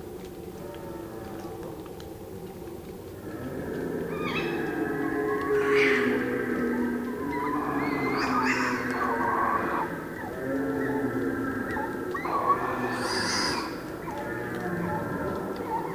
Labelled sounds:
Tawny Owl (Strix aluco)